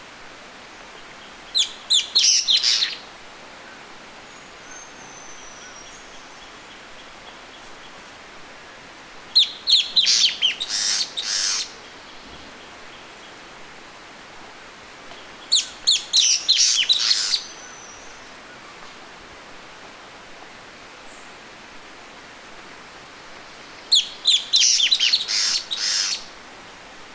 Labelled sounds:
Streak-headed Antbird (Drymophila striaticeps)
- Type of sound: song
- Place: Cabañas San Isidro, Cosanga, Napo, Ecuador
- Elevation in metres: 2100
- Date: 2019-11-03 00:00